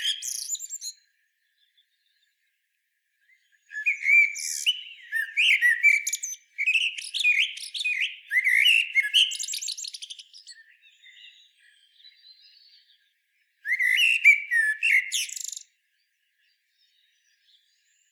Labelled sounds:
Common Blackbird (Turdus merula)
- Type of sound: song